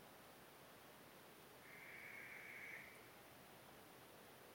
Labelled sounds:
Western Barn Owl (Tyto alba)
- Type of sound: call
- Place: Écretteville-lès-Baons, Seine-Maritime, Normandie, France
- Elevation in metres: 130
- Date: 2020-04-20 22:30